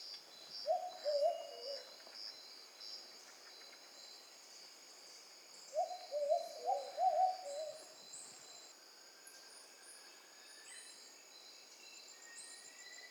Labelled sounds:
Plumbeous Pigeon (Patagioenas plumbea)